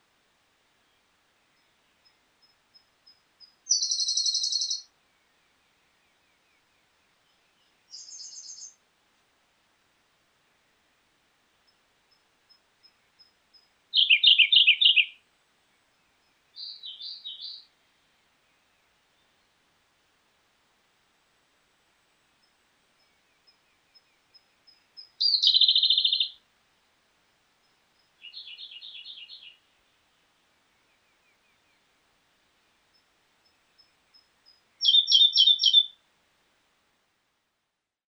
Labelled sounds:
Siberian Blue Robin (Larvivora cyane)
- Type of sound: song